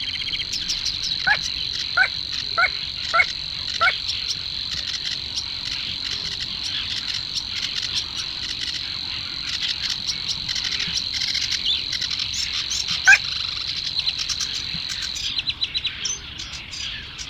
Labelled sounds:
Sedge Warbler (Acrocephalus schoenobaenus)
- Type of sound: song
- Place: Biebrza Marshes, Poland
- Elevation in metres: 110
- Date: 2009-05-08 08:26
- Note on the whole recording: Chlidonias leucopterus, Locustella luscinioides, Porzaana parva, Botaurus stellaris